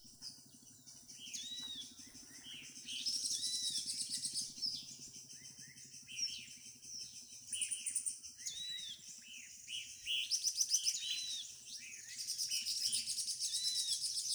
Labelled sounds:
Chestnut-vented Nuthatch (Sitta nagaensis)
- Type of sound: call
- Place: Baoshan, Yunnan, China
- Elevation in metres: 2200
- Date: 2023-01-30 09:20